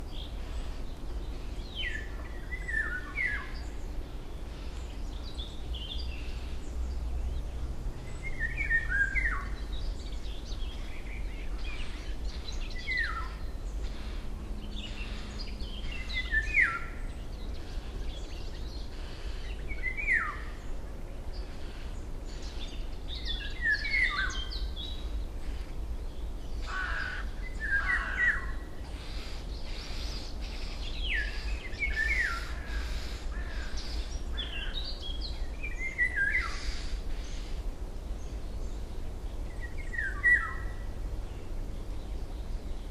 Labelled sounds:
Eurasian Golden Oriole (Oriolus oriolus)
- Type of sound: song
- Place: Oder-Spree (near Storkow (Mark)), Brandenburg, Germany
- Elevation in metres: 40
- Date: 2022-05-18 06:58